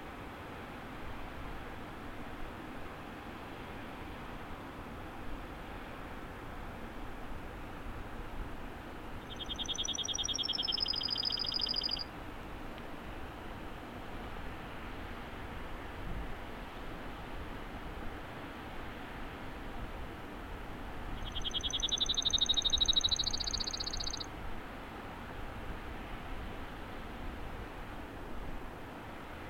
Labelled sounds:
Brewer's Sparrow (Spizella breweri)
- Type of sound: song